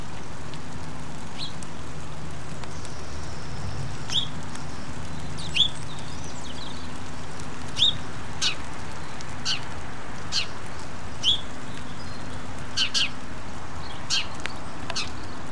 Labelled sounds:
House Sparrow (Passer domesticus)
- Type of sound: call
- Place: Ireland (near Cobh), Cork, County Cork, Ireland
- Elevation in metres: 30
- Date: 2021-02-24 09:00